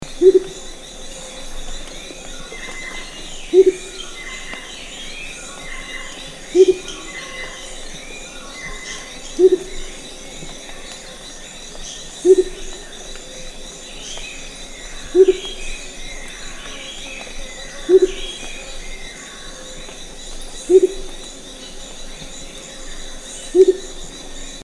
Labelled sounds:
Rufous Motmot (Baryphthengus martii)
- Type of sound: canto
- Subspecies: martii
- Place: Abunã - Transecto 10 - MD, Porto Velho-RO, Rondônia, Brazil
- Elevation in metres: 105
- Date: 2015-11-03 05:55